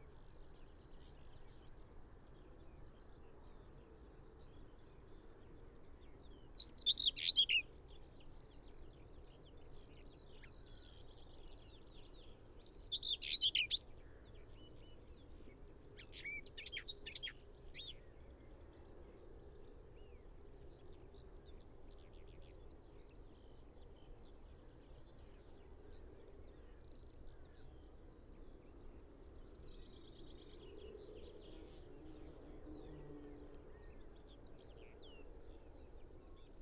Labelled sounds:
Common Whitethroat (Curruca communis)